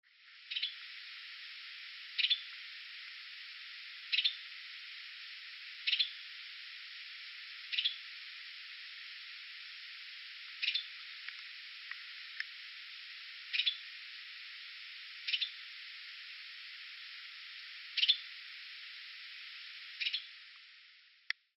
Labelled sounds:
Western Tanager (Piranga ludoviciana)
- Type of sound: call
- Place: Rio Sapo, Morazan, El Salvador
- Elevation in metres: 750
- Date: 2013-01-30 15:30